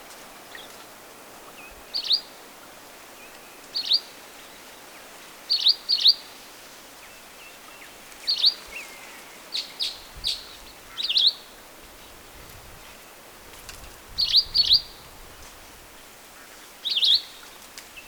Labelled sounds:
Protea Canary (Crithagra leucoptera)
- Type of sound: call
- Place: Kransvleipoort, South Africa
- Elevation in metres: 360
- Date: 2017-11-15 07:00